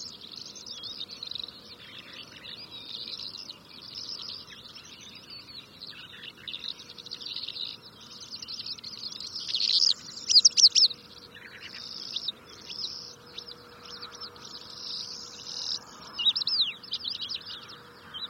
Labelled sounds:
Calandra Lark (Melanocorypha calandra)
- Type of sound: song